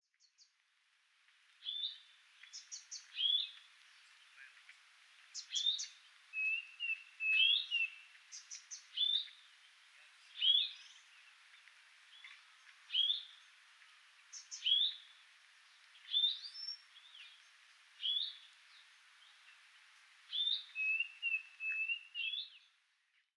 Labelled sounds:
Sombre Greenbul (Andropadus importunus)
- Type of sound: call
- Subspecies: importunus
- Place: City of Cape Town (near Cape Town), City of Cape Town Metropolitan Municipality, Western Cape, South Africa
- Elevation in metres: 160
- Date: 2022-12-01 10:31